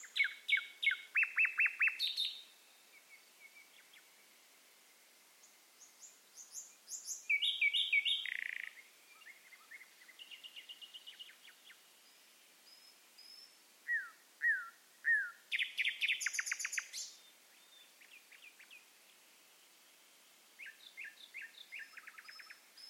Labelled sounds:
Common Nightingale (Luscinia megarhynchos)
- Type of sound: song